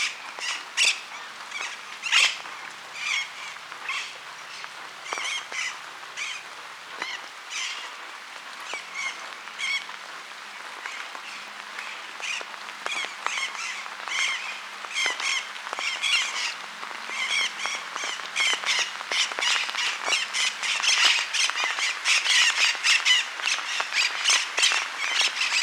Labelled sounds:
Austral Parakeet (Enicognathus ferrugineus)